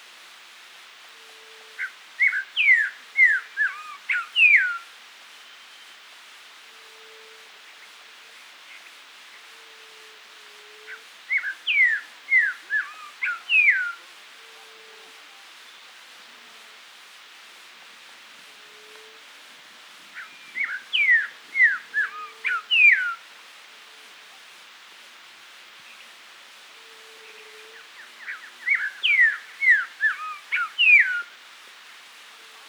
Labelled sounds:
Blue-grey Saltator (Saltator coerulescens)
- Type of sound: song